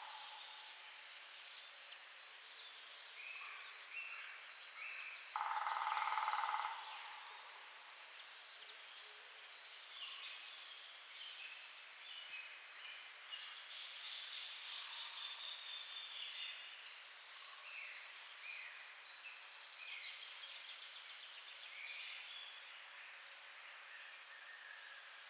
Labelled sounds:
Grey-headed Woodpecker (Picus canus)
- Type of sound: drumming